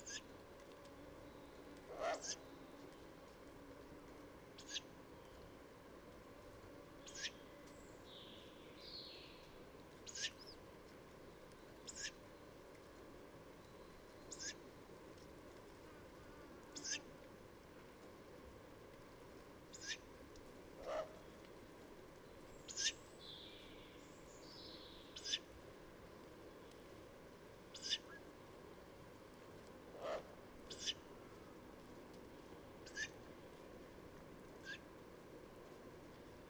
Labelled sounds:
Ural Owl (Strix uralensis)